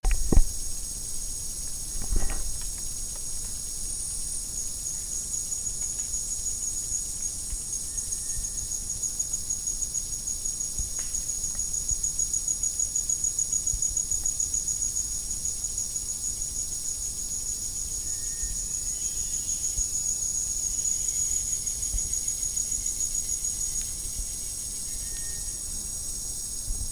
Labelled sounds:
Cinereous Tinamou (Crypturellus cinereus)
- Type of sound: song
- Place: Morelia, Caquetá, Colombia
- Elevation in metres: 280
- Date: 2015-12-14 16:31
- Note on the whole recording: Transformed from WAV to MP3 and amplified